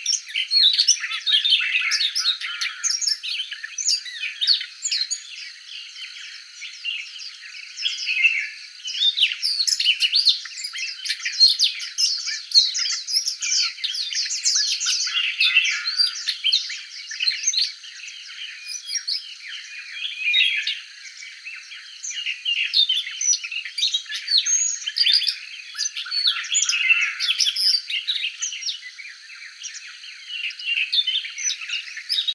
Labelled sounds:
Siberian Rubythroat (Calliope calliope)
- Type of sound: song